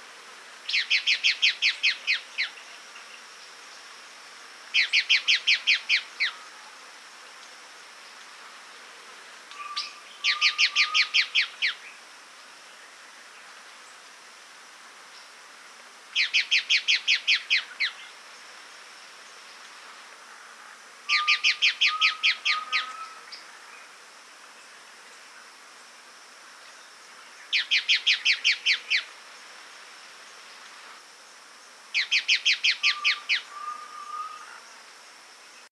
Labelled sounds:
Fuscous Flycatcher (Cnemotriccus fuscatus)
- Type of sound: call